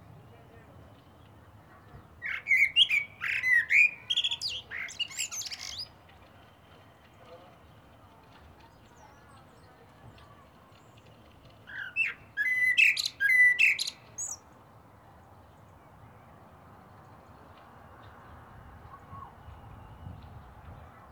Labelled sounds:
Common Blackbird (Turdus merula)